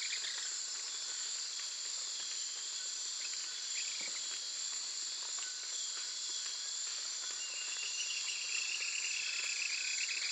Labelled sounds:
Olivaceous Woodcreeper (Sittasomus griseicapillus)
- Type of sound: song